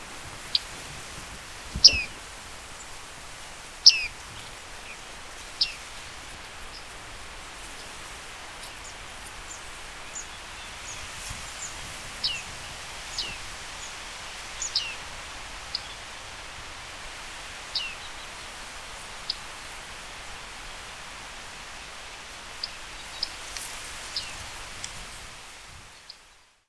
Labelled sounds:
Bearded Reedling (Panurus biarmicus)
- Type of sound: call
- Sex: male
- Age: adult
- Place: Arrondissement de Quimper (near Tréogat), Finistère, Bretagne, France
- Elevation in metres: 0
- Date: 2022-07-16 10:00
- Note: Reed bed in marshes